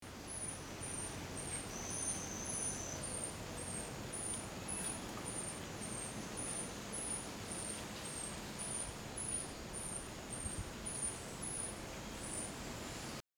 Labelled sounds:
Olive-striped Flycatcher (Mionectes olivaceus)
- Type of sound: song
- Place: Cerro Gaital, Anton, Cocle, Panama
- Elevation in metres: 850
- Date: 2013-04-01 12:00
- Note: bird singing at El Convento Trail